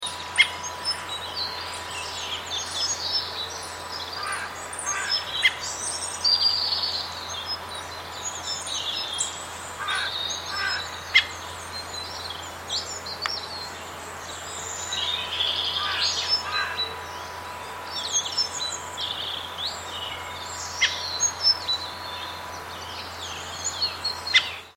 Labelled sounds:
Redwing (Turdus iliacus)
- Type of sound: call
- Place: Sisalde, Ames, A Coruña, Galicia, Spain
- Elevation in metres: 30
- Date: 2021-12-30 11:00